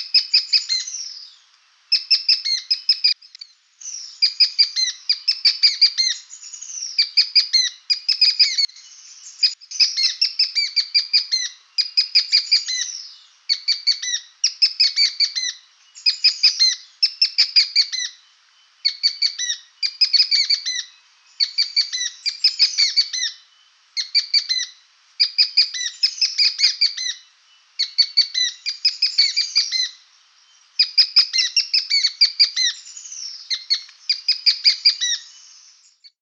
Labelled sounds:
Rusty-headed Spinetail (Synallaxis fuscorufa)
- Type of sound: song